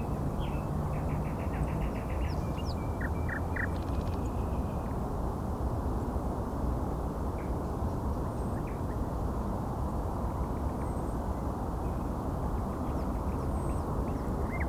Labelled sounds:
Thrush Nightingale (Luscinia luscinia)
- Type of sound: song